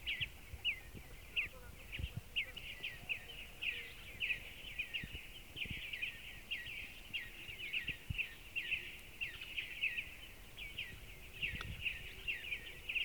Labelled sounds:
Western Bluebird (Sialia mexicana)